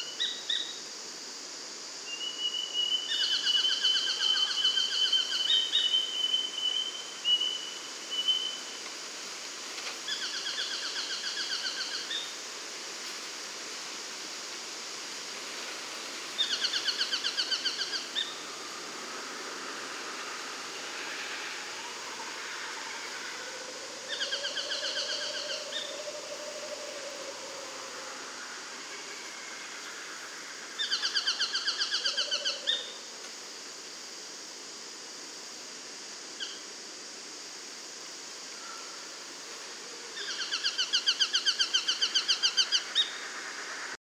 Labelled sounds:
Grey Goshawk (Accipiter novaehollandiae)
- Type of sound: Call